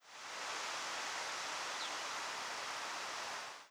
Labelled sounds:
Lapland Longspur (Calcarius lapponicus)
- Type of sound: nocturnal flight call
- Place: Tartu, Tartu City, Tartu maakond, Estonia
- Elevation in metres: 70
- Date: 2020-09-24 22:30
- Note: HPF LPF NR